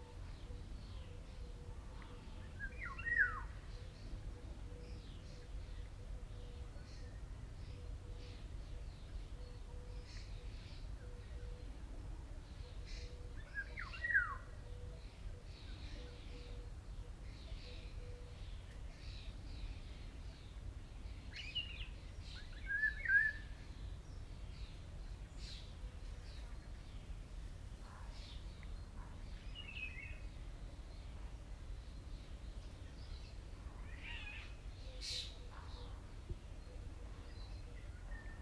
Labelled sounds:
Eurasian Golden Oriole (Oriolus oriolus)